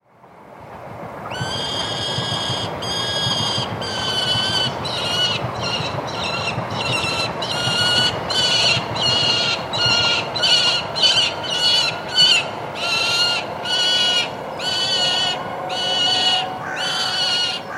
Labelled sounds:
Peregrine Falcon (Falco peregrinus)
- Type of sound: begging call
- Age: juvenile
- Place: Walthamstow Marshes SSSI, United Kingdom
- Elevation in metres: 10
- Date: 2021-08-11 06:56
- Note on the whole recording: Juvenile bird begging adult with a freshly killed Woodpigeon